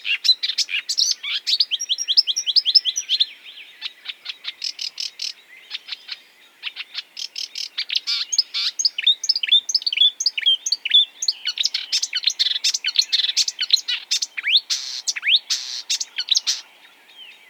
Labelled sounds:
Marsh Warbler (Acrocephalus palustris)
- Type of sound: song